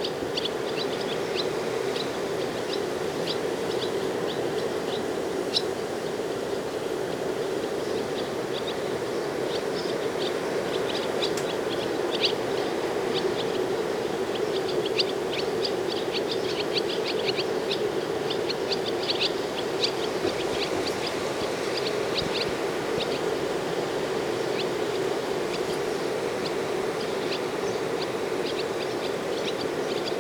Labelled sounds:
Barn Swallow (Hirundo rustica)
- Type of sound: flight call